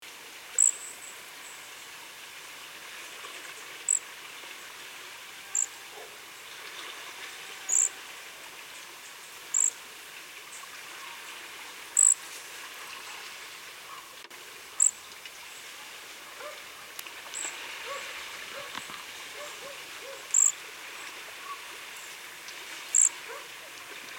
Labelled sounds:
Cedar Waxwing (Bombycilla cedrorum)
- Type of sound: call
- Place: Union Bay Campground, Porcupine Mountains SP, Ontonagon, Michigan, United States
- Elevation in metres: 190
- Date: 2013-07-11 20:54
- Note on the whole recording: Soft calls from 1 or 2 birds feeding on berries from a small tree at our campsite. Recorded with Olympus LS-10S and homemade parabolic reflector